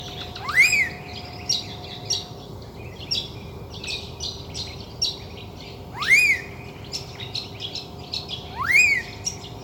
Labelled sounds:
Blue-faced Honeyeater (Entomyzon cyanotis)
- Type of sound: dawn song
- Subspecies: albipennis
- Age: adult
- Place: Charles Darwin University, Darwin Municipality, Northern Territory, Australia
- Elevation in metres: 10
- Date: 2021-05-07 05:59